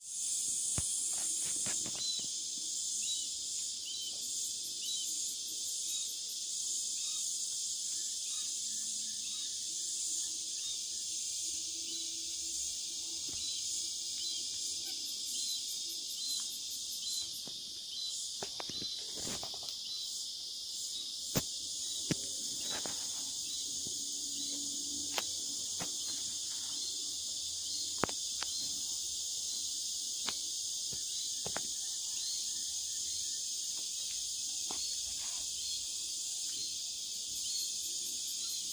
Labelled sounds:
Glossy Black Cockatoo (Calyptorhynchus lathami)
- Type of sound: begging call
- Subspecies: lathami
- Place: Faulconbridge, Blue Mountains City Council, New South Wales, Australia
- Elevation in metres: 440
- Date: 2019-02-05 11:37